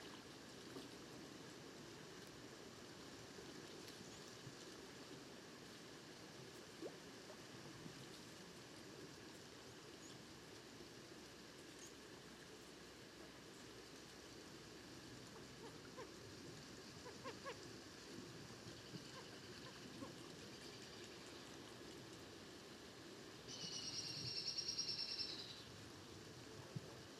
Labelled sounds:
Pied-billed Grebe (Podilymbus podiceps)